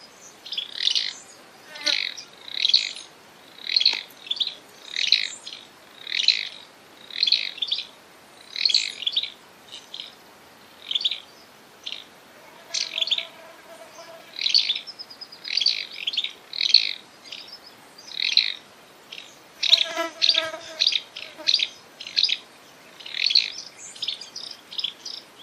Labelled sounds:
Tawny-crowned Pygmy Tyrant (Euscarthmus meloryphus)
- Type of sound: song
- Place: Sítio Pau Preto, Potengi-CE, Ceará, Brazil
- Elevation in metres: 550
- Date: 2019-01-05 10:21